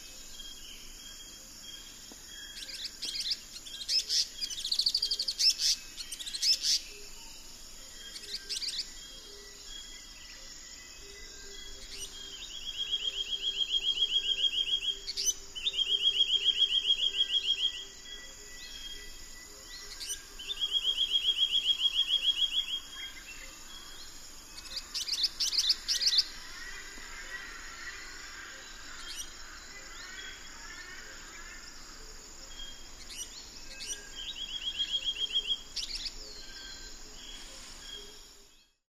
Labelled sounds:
Dusky Crested Flycatcher (Elminia nigromitrata)
- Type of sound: song